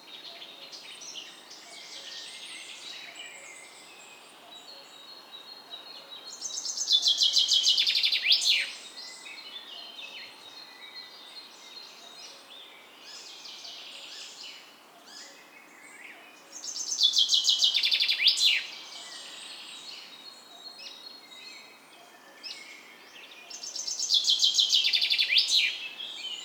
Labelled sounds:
Common Chaffinch (Fringilla coelebs)
- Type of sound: call